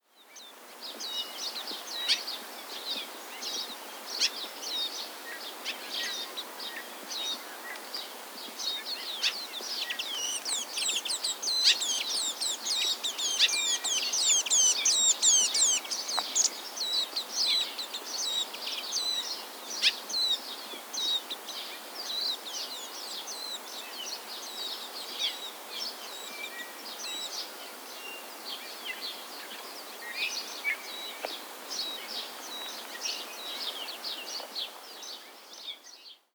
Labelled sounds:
Warbling White-eye (Zosterops japonicus)
- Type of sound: song
- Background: Iiwi (Drepanis coccinea)
- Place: Hosmer Grove, Haleakala N. P., Maui, Hawaiian Is., USA, United States
- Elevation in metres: 2000
- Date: 2016-06-14 10:30
- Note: Recorded with iXY mic on iphone along road to Hosmer Grove parking lot